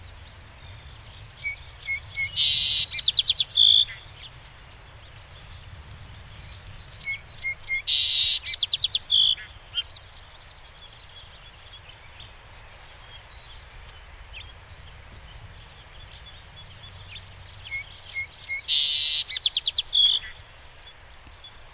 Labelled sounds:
Song Sparrow (Melospiza melodia)
- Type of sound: song
- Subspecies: heermanni
- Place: San Diego area, CA 0 -, United States
- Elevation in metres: 100
- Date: 2007-02-12 09:12